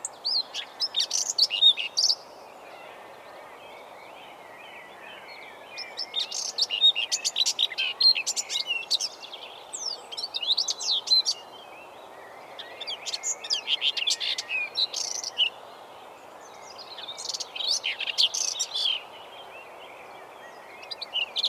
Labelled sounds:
Common Whitethroat (Curruca communis)